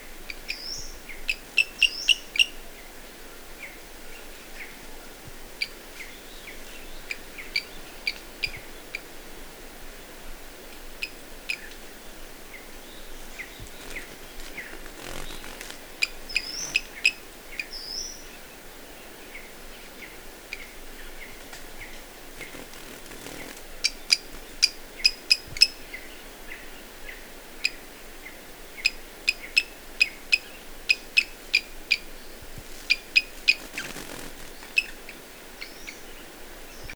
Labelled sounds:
Eared Pygmy Tyrant (Myiornis auricularis)
- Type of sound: canto